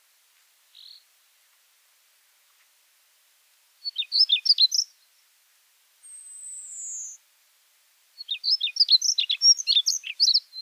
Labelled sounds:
Himalayan Rubythroat (Calliope pectoralis)
- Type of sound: call, song
- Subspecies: ballioni
- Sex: male
- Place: Gaish, Kosmostantsia, Ili-Alatau national park, Almaty province, Kazakhstan
- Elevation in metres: 2700
- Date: 2011-05-14 08:00
- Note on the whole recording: call of male, song of at least two males